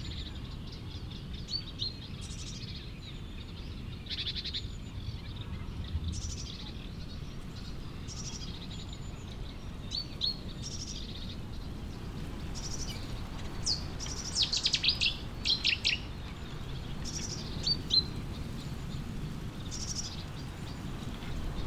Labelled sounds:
Cetti's Warbler (Cettia cetti)
- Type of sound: song